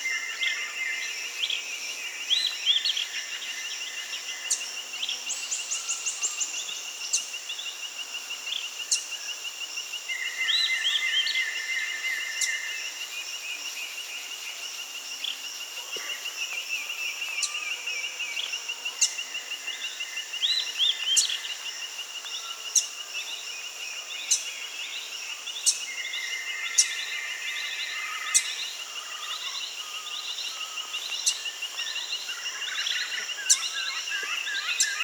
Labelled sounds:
Yungas Tyrannulet (Phyllomyias weedeni)
- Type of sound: song